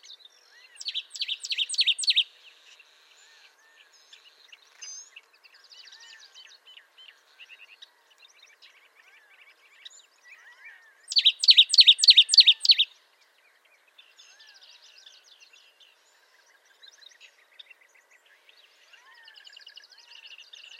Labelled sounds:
Canyon Towhee (Melozone fusca)
- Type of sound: dawn song